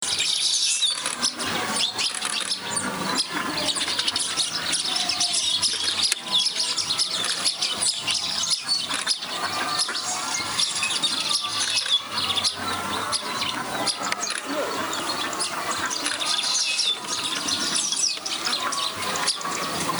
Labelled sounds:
Asian Golden Weaver (Ploceus hypoxanthus)
- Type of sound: call
- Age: adult
- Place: Pathein (near Tagarat), Pathein, Ayeyarwady, Myanmar
- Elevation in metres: 0
- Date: 2018-09-10 10:30